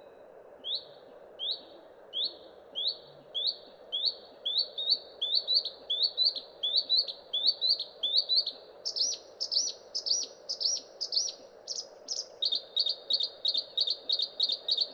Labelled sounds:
Bluethroat (Luscinia svecica)
- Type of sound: song